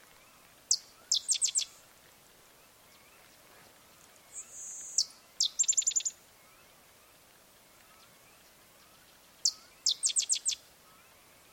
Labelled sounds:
Sedge Wren (Cistothorus stellaris)
- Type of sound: song
- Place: Invermay No. 305 (near Invermay), Division No. 9, Saskatchewan, Canada
- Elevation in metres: 550
- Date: 2013-06-05 01:30
- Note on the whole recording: Modifications: None